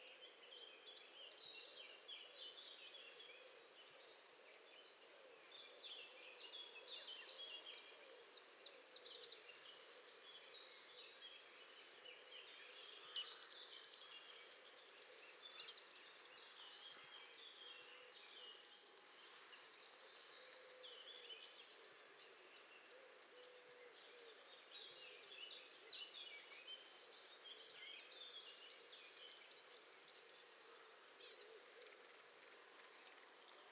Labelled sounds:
Common Grasshopper Warbler (Locustella naevia)